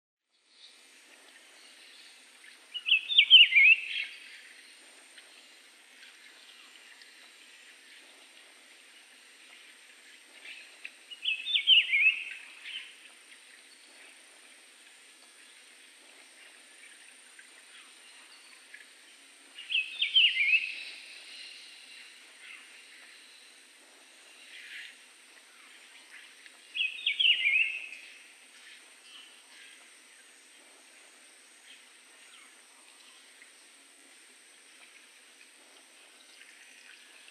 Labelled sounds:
Rufous-browed Peppershrike (Cyclarhis gujanensis)
- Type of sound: song
- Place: Peru ARCC, Madre de Dios, Peru
- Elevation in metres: 240
- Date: 2013-03-05 15:53